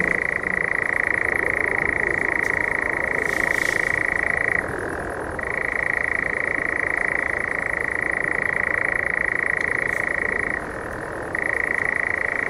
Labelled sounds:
European Nightjar (Caprimulgus europaeus)
- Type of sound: song